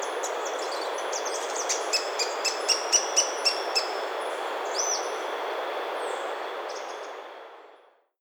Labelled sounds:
Plumbeous-crowned Tyrannulet (Phyllomyias plumbeiceps)
- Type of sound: call
- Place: Santuario de Flora y Fauna Otún-Quimbaya, Pereira, Risaralda, Colombia
- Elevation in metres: 1700
- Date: 2018-11-14 09:00
- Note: with a mixed flock, probably same ind. as XC442646